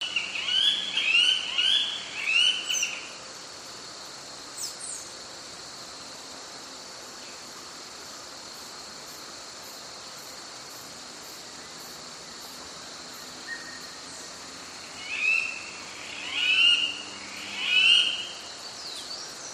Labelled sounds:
Blackish Rail (Pardirallus nigricans)
- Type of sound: song
- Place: Salvador do Sul, Rio Grande do Sul, Brazil
- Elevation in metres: 500
- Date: 2013-02-28 17:00